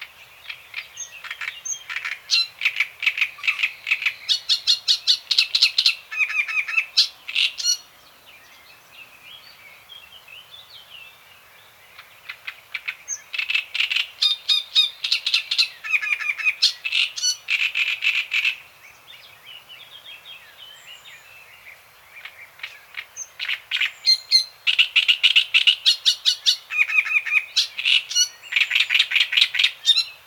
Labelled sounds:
Great Reed Warbler (Acrocephalus arundinaceus)
- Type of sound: song